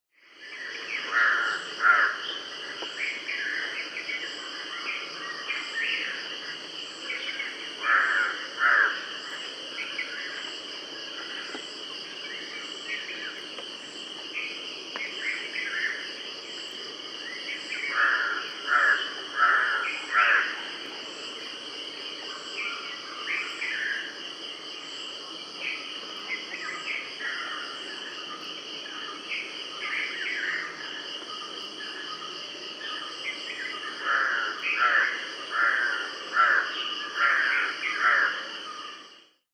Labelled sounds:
Indian Jungle Crow (Corvus culminatus)
- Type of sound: call
- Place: Thattekad--The Hornbill Camp, Ernakulam County, Kerala, India
- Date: 2017-04-12 5:45